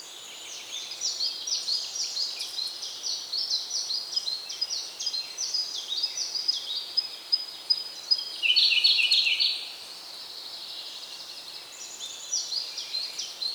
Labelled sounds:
Common Chiffchaff (Phylloscopus collybita)
- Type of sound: song
- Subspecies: tristis
- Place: Slyudyansky District, Buryatia, Russian Federation
- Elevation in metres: 500
- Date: 2019-06-20 05:00